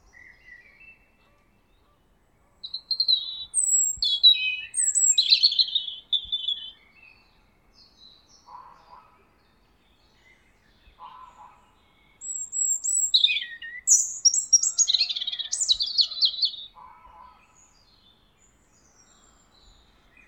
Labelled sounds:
European Robin (Erithacus rubecula)
- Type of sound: song